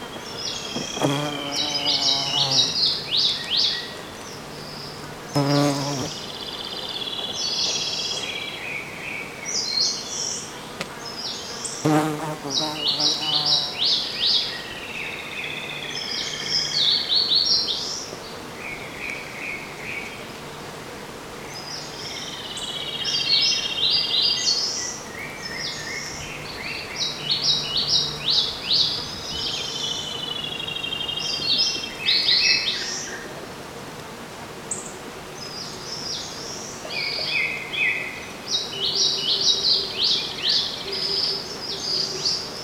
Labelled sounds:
Eastern Crowned Warbler (Phylloscopus coronatus)
- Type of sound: song